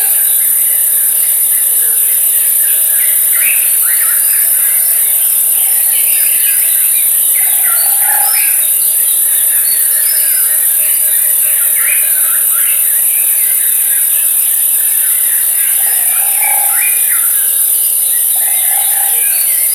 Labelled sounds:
African Broadbill (Smithornis capensis)
- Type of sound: song